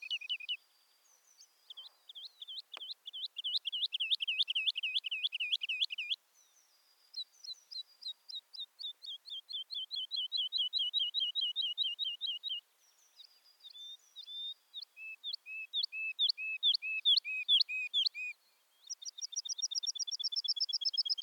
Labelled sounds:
Woodlark (Lullula arborea)
- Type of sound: song